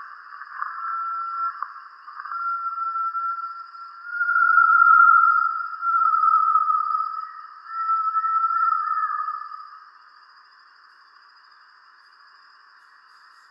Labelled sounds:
Great Tinamou (Tinamus major)
- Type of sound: song